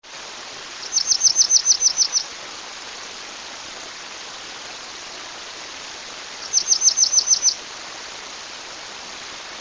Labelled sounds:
Dark-eyed Junco (Junco hyemalis)
- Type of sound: song
- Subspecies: carolinensis
- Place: Alum Cave Trail, Great Smoky Mountains National Park, Sevier Co, Tennessee, United States
- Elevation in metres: 1200
- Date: 2009-04-26